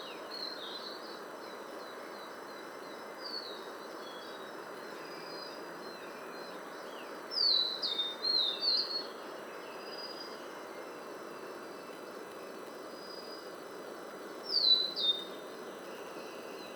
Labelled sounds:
Taiwan Vivid Niltava (Niltava vivida)
- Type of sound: song